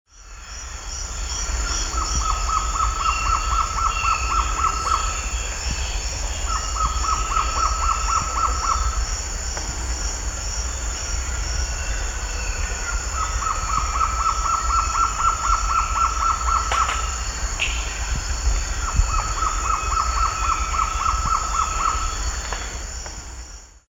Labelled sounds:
Gartered Trogon (Trogon caligatus)
- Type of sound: song
- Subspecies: concinnus
- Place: Esmeraldas: Gualpi de Ónzole, Río Ónzole, Ecuador
- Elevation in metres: 60